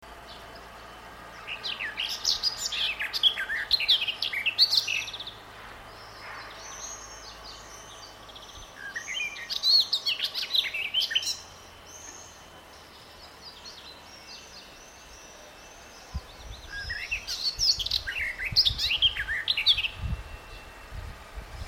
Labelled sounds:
Garden Warbler (Sylvia borin)
- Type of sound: song
- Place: Tiuruniemi, Lappeenranta, South Karelia, Finland
- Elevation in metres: 80
- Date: 2015-06-08 08:43